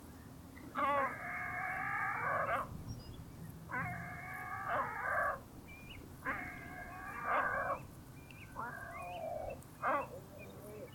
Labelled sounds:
Great Black-backed Gull (Larus marinus)
- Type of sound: call
- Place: Île de Ré (near Les Portes-en-Ré), Charente-Maritime, Nouvelle-Aquitaine, France
- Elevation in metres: 0
- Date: 2021-09-05 18:00